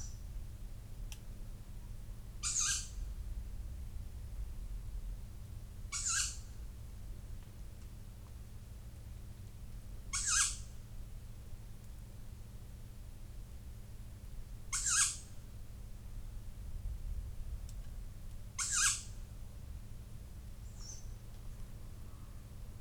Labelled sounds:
Tawny Owl (Strix aluco)
- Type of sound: call